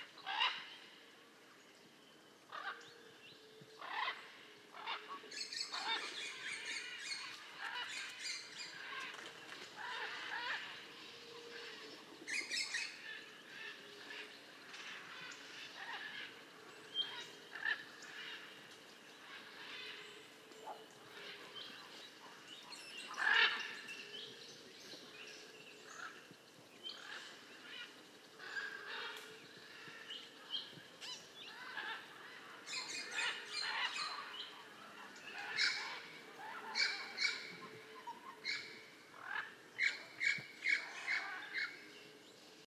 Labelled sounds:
Military Macaw (Ara militaris)
- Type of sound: call